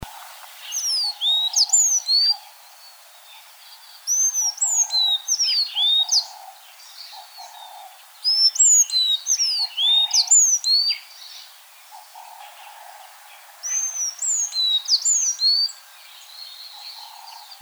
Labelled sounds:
Western Citril (Crithagra frontalis)
- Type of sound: song
- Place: Karatu, Manyara, Tanzania
- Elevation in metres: 1500
- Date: 2011-11-13 06:48